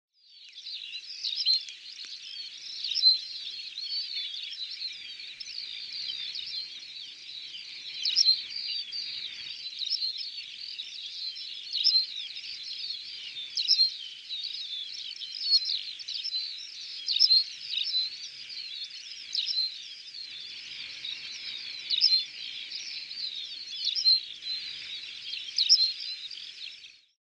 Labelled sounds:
Tawny Pipit (Anthus campestris)
- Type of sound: song
- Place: Limouse / RN Coussouls de Crau, France
- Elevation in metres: 20
- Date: 2011-05-14